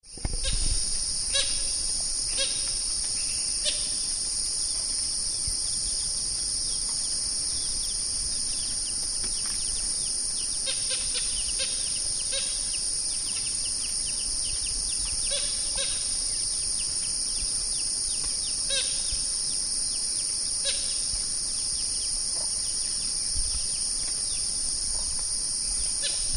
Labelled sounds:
Samar Hornbill (Penelopides samarensis)
- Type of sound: call
- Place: Rajah Sikatuna NP, Bohol, Philippines
- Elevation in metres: 380
- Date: 2014-07-16 06:00
- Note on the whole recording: Male on exposed perch at Magsaysay clearing, calling at dawn